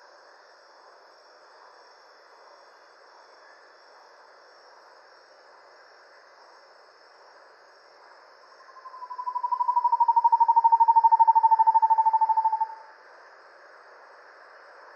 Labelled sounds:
Foothill Screech Owl (Megascops roraimae)